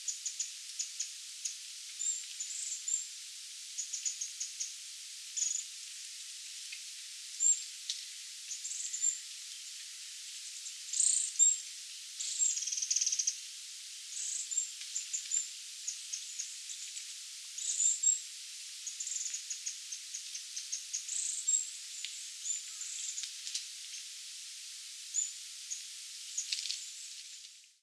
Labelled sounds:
Black-throated Bushtit (Aegithalos concinnus)
- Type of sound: call
- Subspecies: concinnus
- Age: adult
- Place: Dasyeushan Forest Reserve, Taiwan
- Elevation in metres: 2200
- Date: 2017-10-01 06:00